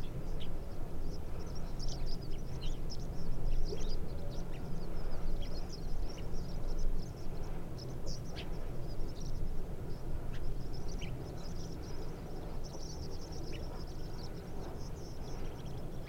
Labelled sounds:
Grey-crowned Rosy Finch (Leucosticte tephrocotis)